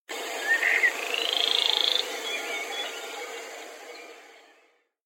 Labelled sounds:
Baillon's Crake (Zapornia pusilla)
- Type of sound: song
- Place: Kleinbösingen, See District, Freiburg, Switzerland
- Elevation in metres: 480
- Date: 2017-06-05 17:00